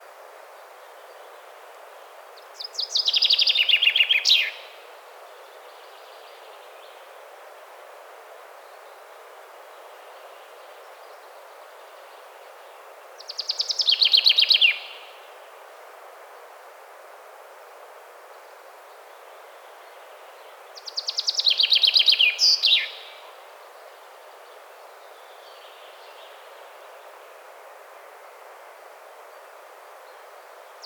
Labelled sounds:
Common Chaffinch (Fringilla coelebs)
- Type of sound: song
- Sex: male
- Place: Kopparnäs, Inkoo, Uusimaa, Finland
- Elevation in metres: 10
- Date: 2017-05-01 13:05